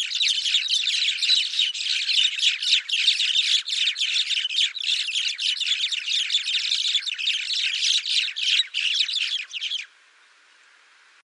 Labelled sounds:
Collared Myna (Acridotheres albocinctus)